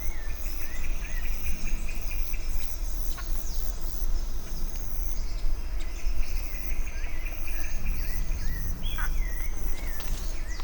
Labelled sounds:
Rio de Janeiro Antbird (Cercomacra brasiliana)
- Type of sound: song